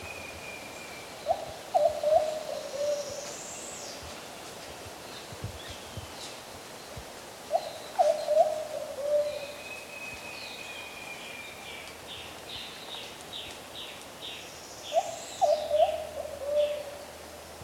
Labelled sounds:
Plumbeous Pigeon (Patagioenas plumbea)
- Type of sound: ID certainty 100%. (Archiv. tape 332 side B track 35 seq. A)